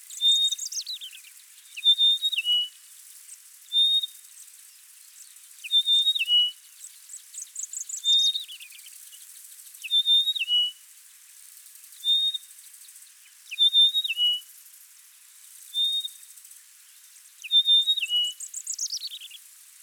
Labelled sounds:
Rosy-patched Bushshrike (Telophorus cruentus)